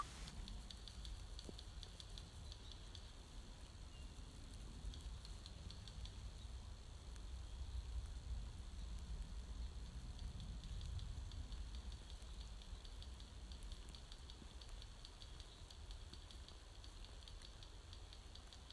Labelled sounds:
Yellow Rail (Coturnicops noveboracensis)
- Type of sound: song
- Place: Klamath Falls, Klamath County, Oregon, United States
- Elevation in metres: 1300
- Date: 2016-07-17 20:59